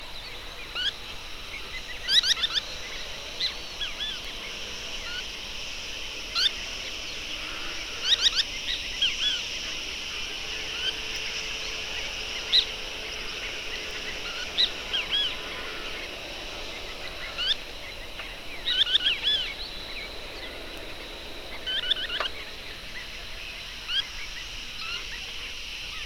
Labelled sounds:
Least Sandpiper (Calidris minutilla)
- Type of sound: call?
- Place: Morrocoy NP, Falcon, Venezuela
- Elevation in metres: 0
- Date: 2000-08-10 10:00
- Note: ID certainty 70%. (Archiv. tape 116 side A track 16 seq. A)